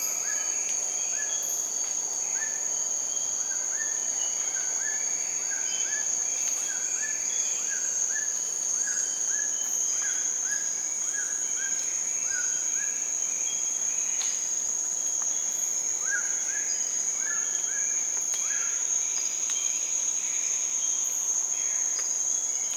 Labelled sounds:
White-winged Potoo (Nyctibius leucopterus)